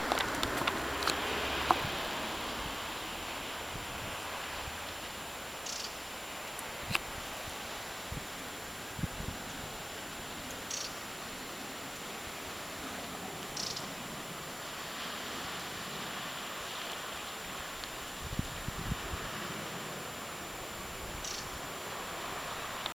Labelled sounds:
Moltoni's Warbler (Curruca subalpina)
- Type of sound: call
- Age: juvenile
- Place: Barrettali, Haute-Corse, Corsica, France
- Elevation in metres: 120
- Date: 2011-07-31 14:00